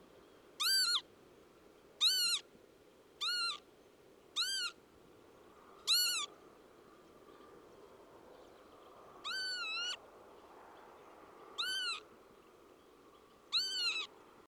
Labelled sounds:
Northern Lapwing (Vanellus vanellus)
- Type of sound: call
- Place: Notre-Dame-de-Monts, Vendée, Pays de la Loire, France
- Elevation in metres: 0
- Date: 2016-06-21 09:30